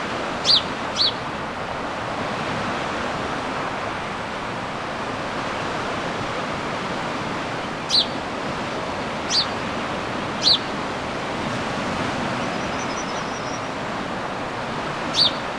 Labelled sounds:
House Sparrow (Passer domesticus)
- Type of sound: call
- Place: Gedser Odde, Gedser Point, most southern point of Scandinavia, Denmark
- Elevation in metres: 8
- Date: 2013-05-05 08:17
- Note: Pretty noisy due to waves in the background